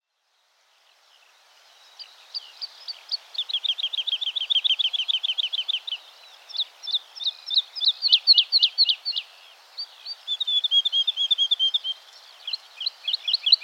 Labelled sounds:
Woodlark (Lullula arborea)
- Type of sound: song
- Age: adult
- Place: Ravlunda Skjutfält, Simrishamn Municipality, Skåne County, Sweden
- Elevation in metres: 30
- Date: 2024-03-15 10:00
- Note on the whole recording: SNR 42db (ISO/ITU). Audacity: Highpass filter + normalizing. The bird was flying right over me singing for more than 3 minutes